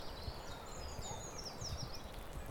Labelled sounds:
Eurasian Treecreeper (Certhia familiaris)
- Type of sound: song
- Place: Isle of Rum, Scotland, United Kingdom
- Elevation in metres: 10
- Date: 2021-03-14 11:42